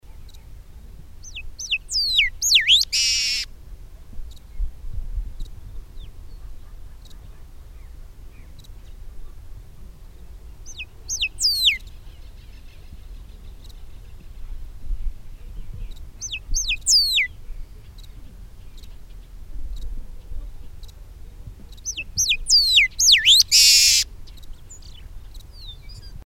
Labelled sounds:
Long-tailed Meadowlark (Leistes loyca)
- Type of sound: song
- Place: Estero Lampa, Chile
- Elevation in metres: 450
- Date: 2006-08-27